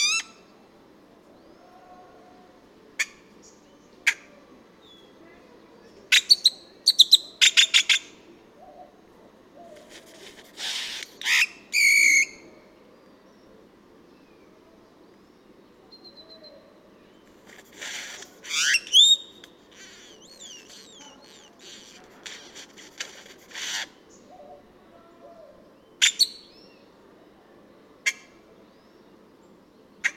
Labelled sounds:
Great-tailed Grackle (Quiscalus mexicanus)